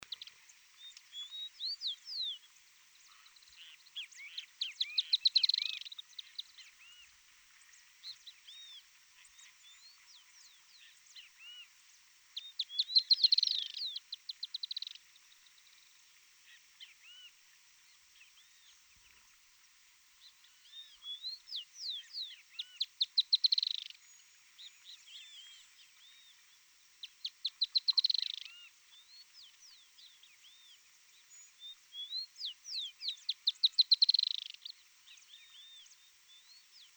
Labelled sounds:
Firewood-gatherer (Anumbius annumbi)
- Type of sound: song
- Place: Parque Nacional da Lagoa do Peixe, Tavares, Rio Grande do Sul, Brazil
- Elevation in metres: 20
- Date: 2017-01-21 07:50